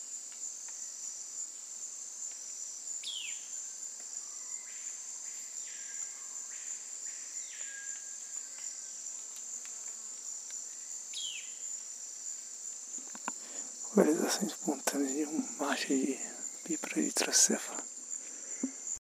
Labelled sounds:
Golden-headed Manakin (Ceratopipra erythrocephala)
- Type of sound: call